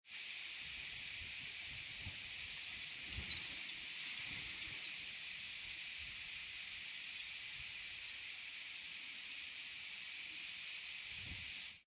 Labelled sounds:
Montagu's Harrier (Circus pygargus)
- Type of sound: begging call, flight call
- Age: juvenile
- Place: Općina Pag, Zadarska županija, Croatia
- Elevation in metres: 10
- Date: 2021-08-18 11:00